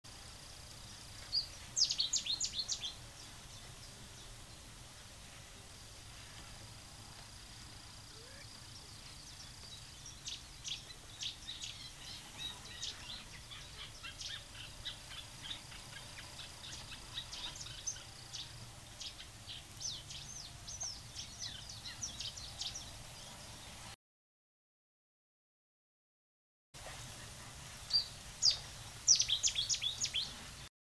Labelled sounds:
Cetti's Warbler (Cettia cetti)
- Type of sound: call, song
- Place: brazo del este, sevilla, andalucía, Spain
- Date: 2016-01-22